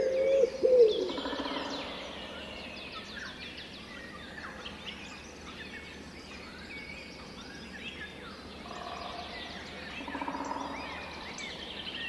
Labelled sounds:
Common Wood Pigeon (Columba palumbus)